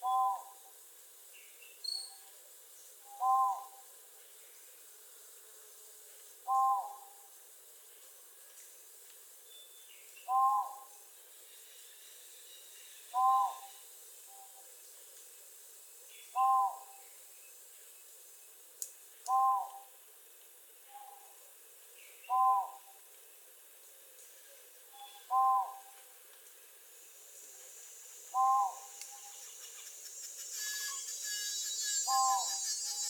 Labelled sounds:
Broad-billed Motmot (Electron platyrhynchum)
- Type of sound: call